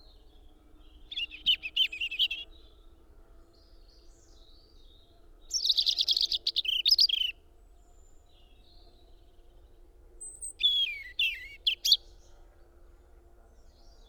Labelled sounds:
European Robin (Erithacus rubecula)
- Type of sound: song